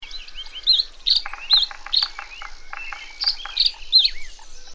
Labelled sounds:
Yellow-bellied Sapsucker (Sphyrapicus varius)
- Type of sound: drumming
- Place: 3 km south of Fishing Lake, SK, Canada
- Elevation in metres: 3
- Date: 2013-05-28 04:25